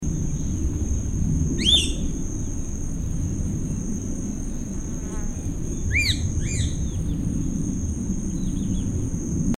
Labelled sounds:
Micronesian Starling (Aplonis opaca)
- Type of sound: call
- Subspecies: orii
- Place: Palau Ngarmeduu Bay Conservation Area, Koror, Palau
- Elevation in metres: 10